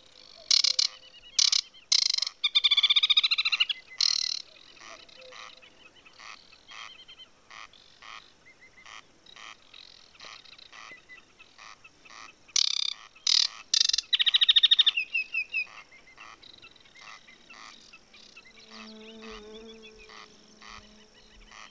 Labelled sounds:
Aquatic Warbler (Acrocephalus paludicola)
- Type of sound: song